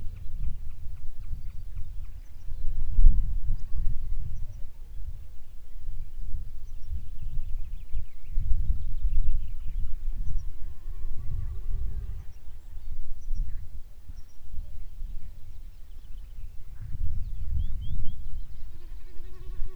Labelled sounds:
Common Snipe (Gallinago gallinago)